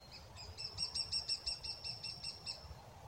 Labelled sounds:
Lesser Spotted Woodpecker (Dryobates minor)
- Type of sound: song
- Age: adult
- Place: Kupina, Općina Oprisavci, Brodsko-posavska županija, Croatia
- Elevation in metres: 80
- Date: 2021-02-24 10:30